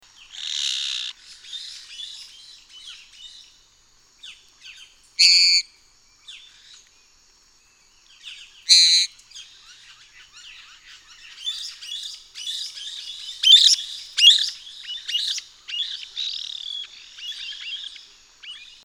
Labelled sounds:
Black-headed Parrot (Pionites melanocephalus)
- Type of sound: call
- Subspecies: pallidus
- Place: Yasuní Research Station, Parque Nacional Yasuní, Orellana, Ecuador
- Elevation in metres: 250
- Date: 2011-01-08 07:50
- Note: various call types from a perched bird; recorded from a canopy tower